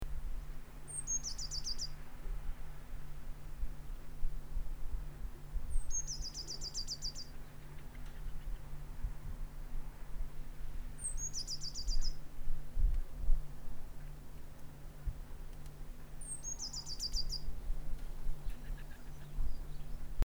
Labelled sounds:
Eurasian Blue Tit (Cyanistes caeruleus)
- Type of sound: song
- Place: Great Britain (near Oakham), Rutland, England, United Kingdom
- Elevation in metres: 110
- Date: 2021-01-25 08:00
- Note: Song from bird in garden